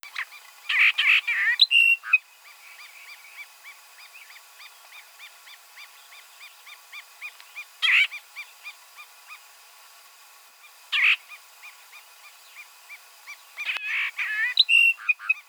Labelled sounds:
Hildebrandt's Starling (Lamprotornis hildebrandti)
- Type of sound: song
- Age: adult
- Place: Mara North Conservancy, Narok County, Kenya
- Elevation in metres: 1700
- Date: 2021-10-04 08:30
- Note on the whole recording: Bird singing from low acacia bush in savannah. Same bird as XC771994. Recording extracted from camera video. Amplified and high pass filters applied to reduce camera noise using Audacity